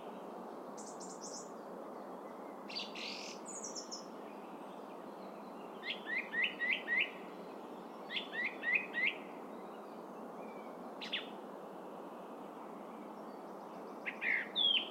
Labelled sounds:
Song Thrush (Turdus philomelos)
- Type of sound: song